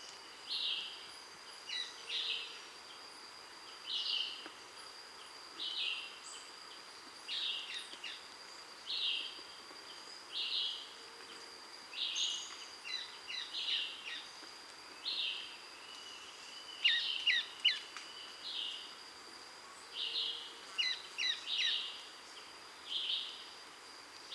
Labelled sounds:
Black-hooded Antwren (Formicivora erythronotos)